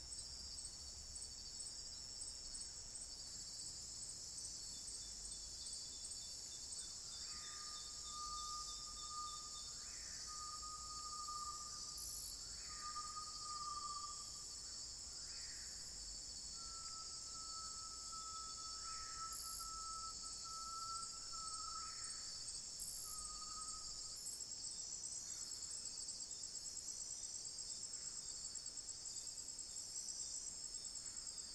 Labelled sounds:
Great Tinamou (Tinamus major)
- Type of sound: song